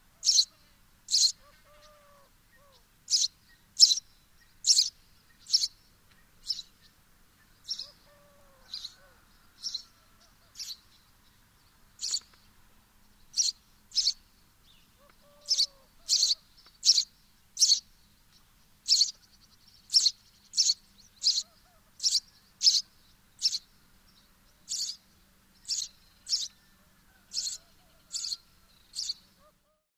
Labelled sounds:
House Sparrow (Passer domesticus)
- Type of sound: call